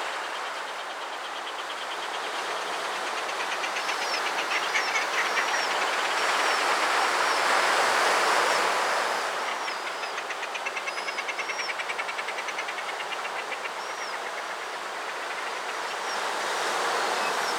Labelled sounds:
Inca Tern (Larosterna inca)
- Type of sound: song